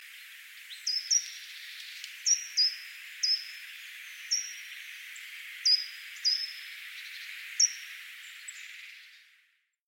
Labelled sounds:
Short-toed Treecreeper (Certhia brachydactyla)
- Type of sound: call
- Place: Cudrefin, Broye-Vully, Vaud, Switzerland
- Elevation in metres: 440
- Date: 2016-02-11 09:00